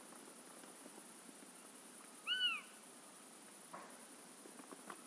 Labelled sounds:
Eurasian Scops Owl (Otus scops)
- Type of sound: call
- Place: Camping I Suvari, France
- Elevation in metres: 320
- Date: 2023-07-04 22:00
- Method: in the hand